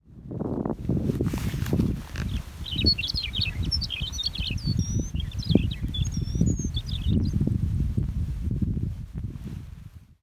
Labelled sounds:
Thick-billed Longspur (Rhynchophanes mccownii)
- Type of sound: flight call, song
- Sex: male
- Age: adult
- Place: CR 47, Weld County, Colorado, United States
- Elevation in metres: 1600
- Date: 2021-06-30 11:24
- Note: natural vocalization while flying from a beautiful short grass prairie, lots of wind